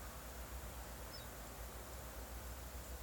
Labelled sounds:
Ortolan Bunting (Emberiza hortulana)
- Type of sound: nocturnal flight call
- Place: Szczucin, Małopolskie, Poland
- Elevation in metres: 170
- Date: 2022-04-30 00:38
- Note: Ortolan bunting?